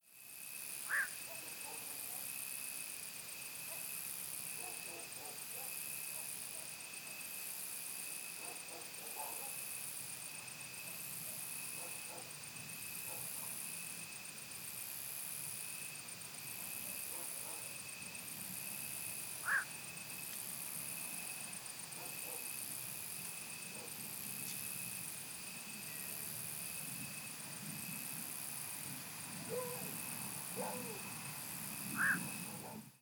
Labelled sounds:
Black-crowned Night Heron (Nycticorax nycticorax)
- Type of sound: nocturnal flight call
- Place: Villeneuve-sur-Vère, Tarn, Occitanie, France
- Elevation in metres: 280
- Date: 2020-08-24 22:30